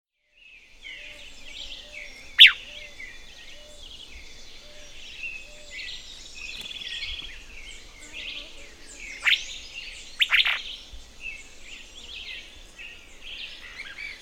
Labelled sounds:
Olivaceous Elaenia (Elaenia mesoleuca)
- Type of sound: song
- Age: adult
- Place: Parque Natural Augusto Rushi, São José dos Campos, SP, Brazil
- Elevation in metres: 750
- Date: 2011-10-08 08:30
- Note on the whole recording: Gravado em um fragmento de floresta atlântica com 650 hec. no gramado da área administrativa